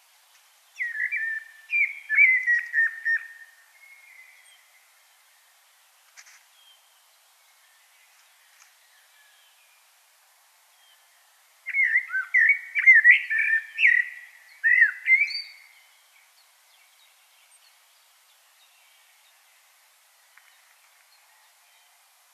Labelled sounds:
Common Blackbird (Turdus merula)
- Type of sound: song